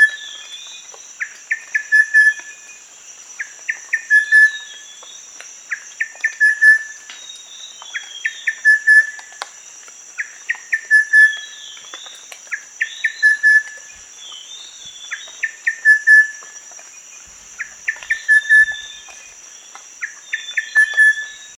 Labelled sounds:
Rufous-winged Illadopsis (Illadopsis rufescens)
- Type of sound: song